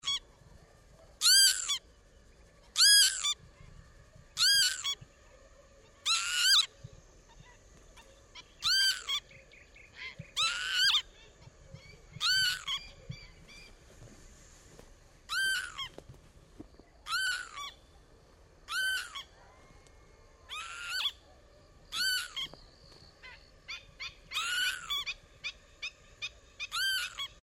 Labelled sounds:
Northern Lapwing (Vanellus vanellus)
- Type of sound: alarm call
- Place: Via Mazzini 36 (near Stabbia), Città Metropolitana di Firenze, Toscana, Italy
- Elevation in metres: 20
- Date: 2016-07-12 21:30